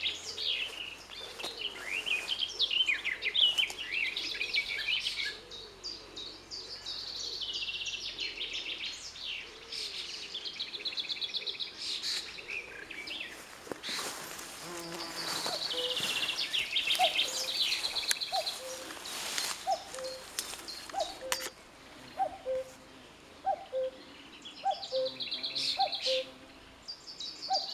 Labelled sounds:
Common Cuckoo (Cuculus canorus)
- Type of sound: song
- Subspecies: canorus
- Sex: male
- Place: Toky, Pidvolochys'kyi district, Ternopil's'ka oblast, Ukraine
- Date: 2017-05-28 12:06